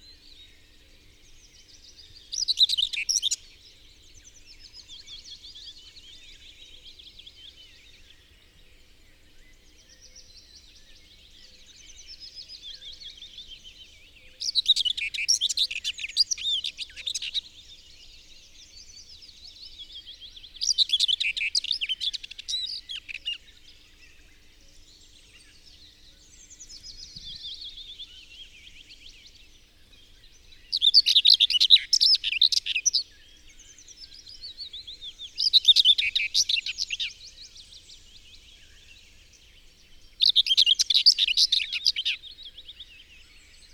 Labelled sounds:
Common Whitethroat (Curruca communis)
- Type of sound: song